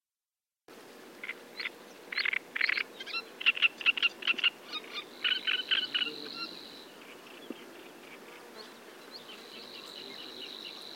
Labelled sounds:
Great Reed Warbler (Acrocephalus arundinaceus)
- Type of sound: song
- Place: Biebrza Marshes, Poland
- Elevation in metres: 110
- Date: 2011-05-14 12:00